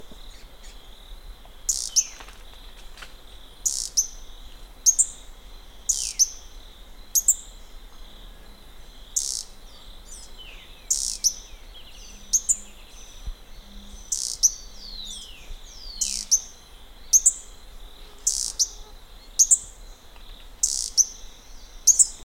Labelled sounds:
Lesser Violetear (Colibri cyanotus)
- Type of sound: song
- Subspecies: cyanotus
- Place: Otun Quimbaya, Colombia
- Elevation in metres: 2000
- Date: 2016-01-31 08:00